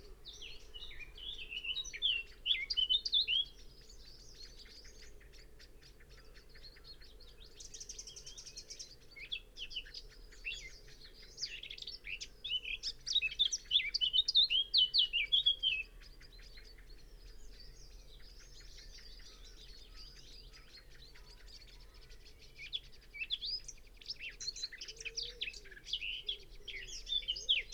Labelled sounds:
Eurasian Blackcap (Sylvia atricapilla)
- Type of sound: song
- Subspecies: atricapilla
- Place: Ryedale District (near West Lutton), North Yorkshire, England, United Kingdom
- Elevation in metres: 100
- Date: 2022-05-07 06:03